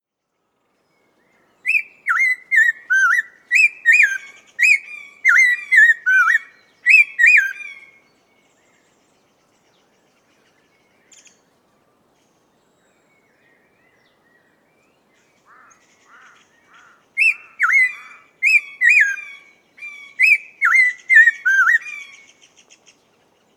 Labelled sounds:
Spotted Laughingthrush (Ianthocincla ocellata)
- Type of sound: song
- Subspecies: ocellata
- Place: Tarkeghyang (near Helambu), Bagmati, Central Region, Nepal
- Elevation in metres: 2750
- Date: 2023-04-01 08:12
- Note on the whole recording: Under three metres from the microphone